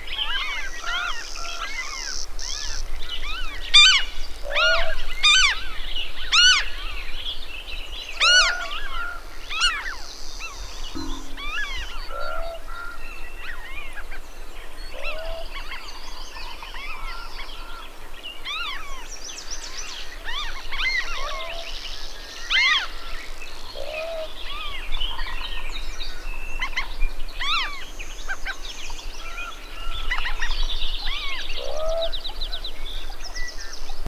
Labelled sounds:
Franklin's Gull (Leucophaeus pipixcan)
- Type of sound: call